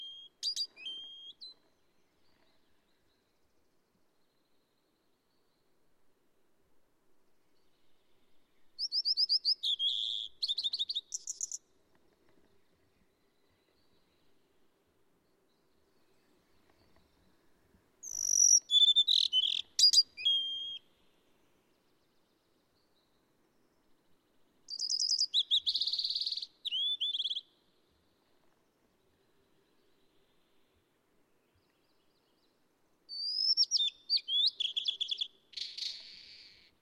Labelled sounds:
Blue-and-white Flycatcher (Cyanoptila cyanomelana)
- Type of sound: song
- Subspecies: intermedia
- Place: Amgu, Primorsky Krai, Ussuriland, Far East Russia, Russian Federation
- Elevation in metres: 250
- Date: 2011-05-30 09:53
- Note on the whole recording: Includes strophe illustrated in Figure 3b of Leader and Carey (in press)